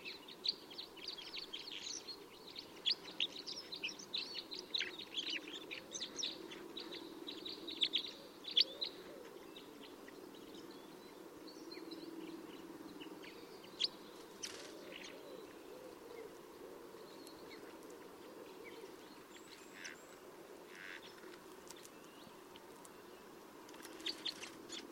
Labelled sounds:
Two-barred Crossbill (Loxia leucoptera)
- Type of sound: call